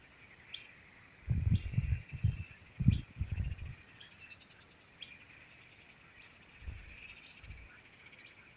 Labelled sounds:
Spotted Crake (Porzana porzana)
- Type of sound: song
- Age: adult
- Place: Tréogat, Finistère, Bretagne, France
- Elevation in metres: 10
- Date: 2019-06-26 02:44